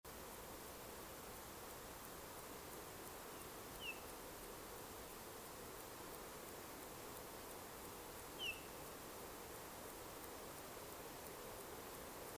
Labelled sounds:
Eurasian Bullfinch (Pyrrhula pyrrhula)
- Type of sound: call, nocturnal flight call
- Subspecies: pileata
- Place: Drochaid Chàrr, Na Gaidhealtachd, Scotland, United Kingdom
- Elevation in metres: 260
- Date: 2021-02-20 06:52
- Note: Calls at 0652am, 40 minutes before sunrise recorded on an audiomoth in coniferous plantation